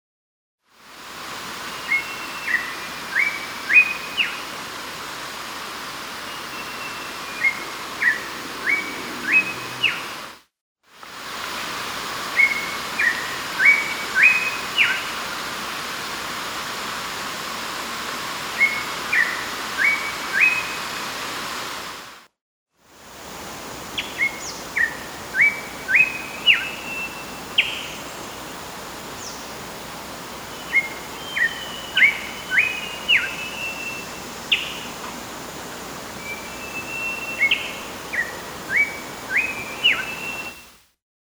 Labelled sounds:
Grey Whistler (Pachycephala simplex)
- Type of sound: song
- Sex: male
- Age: adult
- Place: Dablin Creek, Tabubil, Western Province, Papua New Guinea
- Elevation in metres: 850
- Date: 1993-10-09 10:30